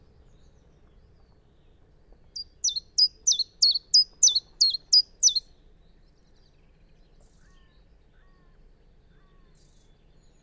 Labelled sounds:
Common Chiffchaff (Phylloscopus collybita)
- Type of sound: song
- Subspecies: collybita
- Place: Ryedale District (near West Lutton), North Yorkshire, England, United Kingdom
- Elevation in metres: 110
- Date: 2024-04-10 06:11